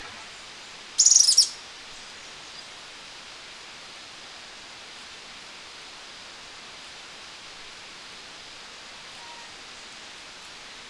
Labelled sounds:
Ecuadorian Tyrannulet (Phylloscartes gualaquizae)
- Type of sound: call, song
- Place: La Guatemala, along the Rio Zuñag, Tungurahua, Ecuador
- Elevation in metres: 1300
- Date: 2011-01-03